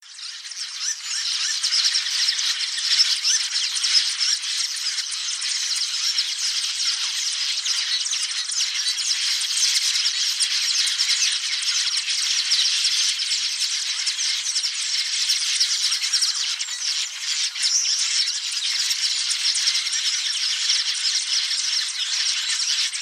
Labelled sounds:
Village Weaver (Ploceus cucullatus)
- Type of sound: call
- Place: Port Alfred, Western District, Eastern Cape, South Africa
- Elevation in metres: 0
- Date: 2018-09-27 10:43
- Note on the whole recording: Birds chattering and displaying at nests in a large colony